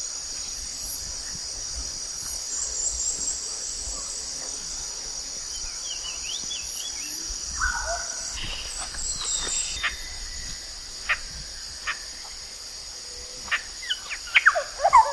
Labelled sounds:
Dusky-brown Oriole (Oriolus phaeochromus)
- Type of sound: song